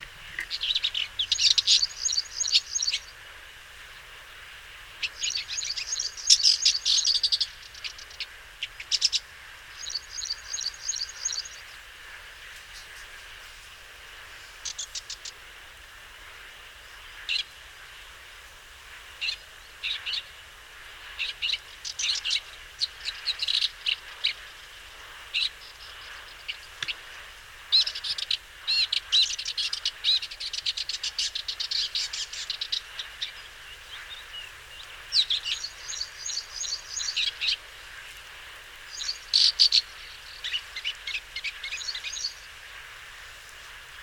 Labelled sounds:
Woodchat Shrike (Lanius senator)
- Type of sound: begging call, song
- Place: Emek HaMayanot, Yizrael, North District, Israel
- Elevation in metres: 260
- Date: 2019-04-07 09:00
- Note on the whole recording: wildtronics mono amplified Tascam DR05 audacity normalized -2db, aufilter. Windfarm in background